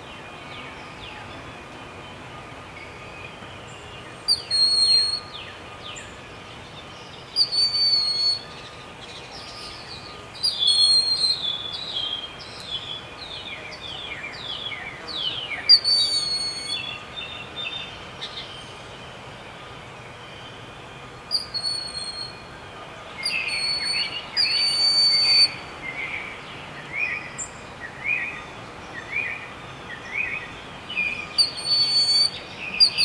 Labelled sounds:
Broad-winged Hawk (Buteo platypterus)
- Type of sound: call